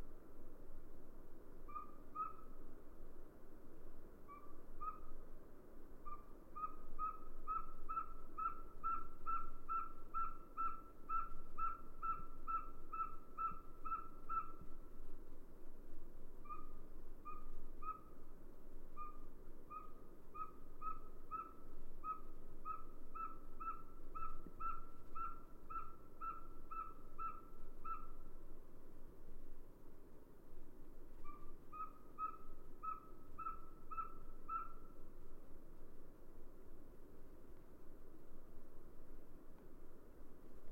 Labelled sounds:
Northern Saw-whet Owl (Aegolius acadicus)
- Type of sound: Song